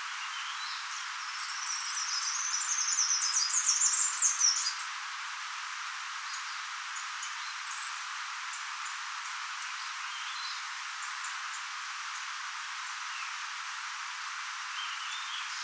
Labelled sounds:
Three-striped Warbler (Basileuterus tristriatus)
- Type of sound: song